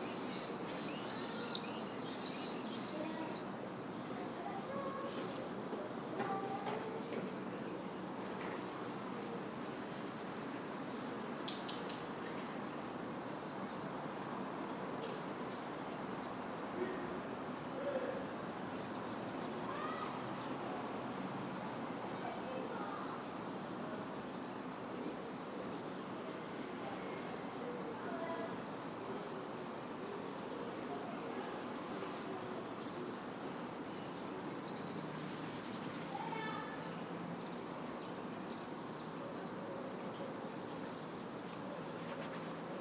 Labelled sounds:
Common Swift (Apus apus)
- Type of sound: call